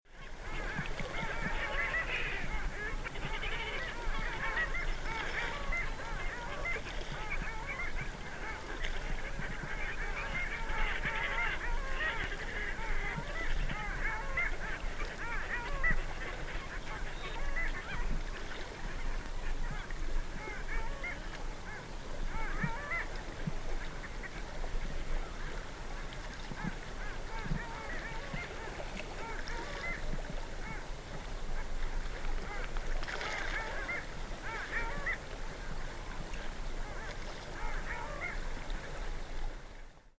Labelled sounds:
Long-tailed Duck (Clangula hyemalis)
- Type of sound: song
- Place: Borgholm, Kalmar County, Sweden
- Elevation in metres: 300
- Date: 2014-03-29 05:00